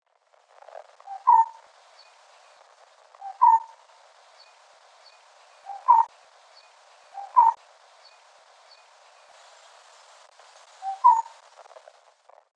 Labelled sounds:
Lineated Barbet (Psilopogon lineatus)
- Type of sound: song
- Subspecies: hodgsoni
- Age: adult
- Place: Timah Tasoh Dam, Perlis, Malaysia
- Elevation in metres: 30
- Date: 2024-02-11 17:30